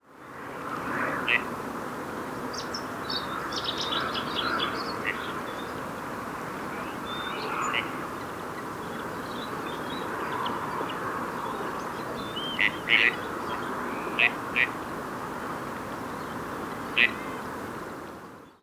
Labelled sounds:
Gadwall (Mareca strepera)
- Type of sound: call
- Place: Luz de Tavira, Tavira, Faro, Portugal
- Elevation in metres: 0
- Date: 2023-01-18 17:38